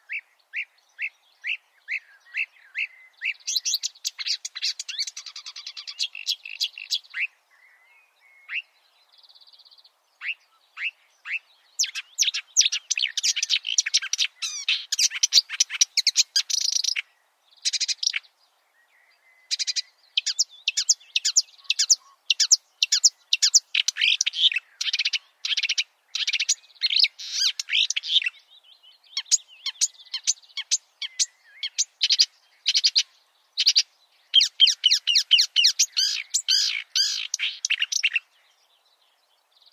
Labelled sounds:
Marsh Warbler (Acrocephalus palustris)
- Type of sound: song